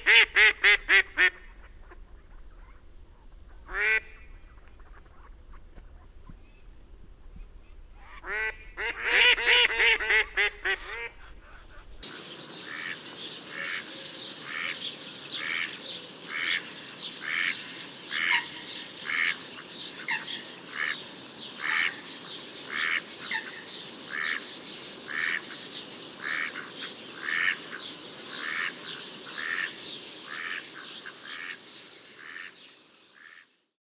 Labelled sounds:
Mallard (Anas platyrhynchos)
- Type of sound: call